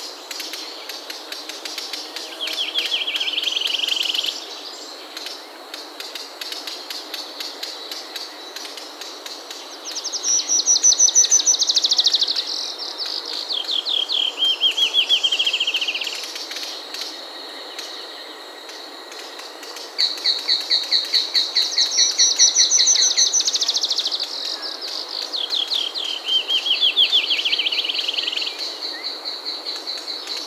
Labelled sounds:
Stripe-throated Jery (Neomixis striatigula)
- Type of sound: song